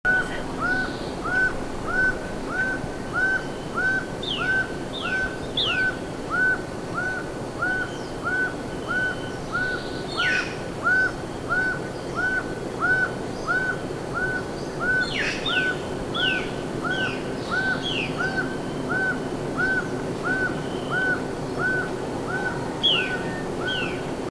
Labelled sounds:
Laughing Falcon (Herpetotheres cachinnans)
- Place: Guaira Reserve, Ecuador
- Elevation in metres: 1300
- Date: 2021-04-24 07:00
- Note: It was calling on the distance